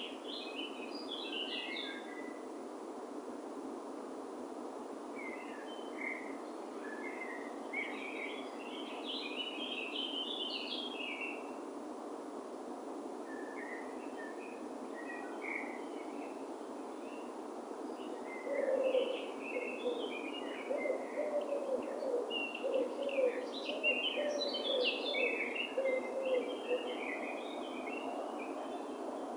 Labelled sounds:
Common Wood Pigeon (Columba palumbus)
- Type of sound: song